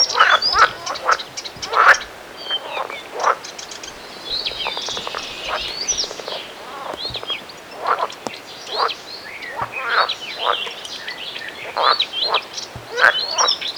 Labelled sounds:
Blyth's Reed Warbler (Acrocephalus dumetorum)
- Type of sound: song
- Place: Gedser, Frisenfelt pond, Denmark
- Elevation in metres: 4
- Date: 2014-05-26 16:23